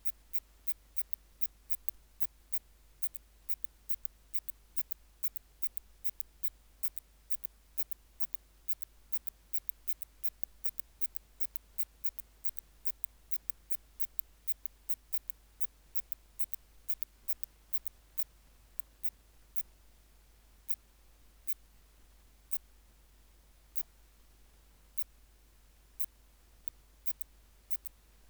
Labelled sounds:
Sickle-bearing Bush-cricket (Phaneroptera falcata)